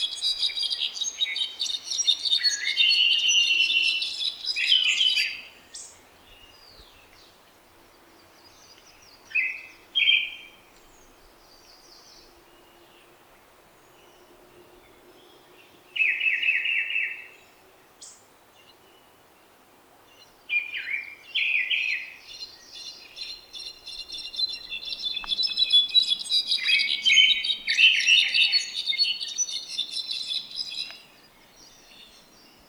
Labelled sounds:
Black Thrush (Turdus infuscatus)
- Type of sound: song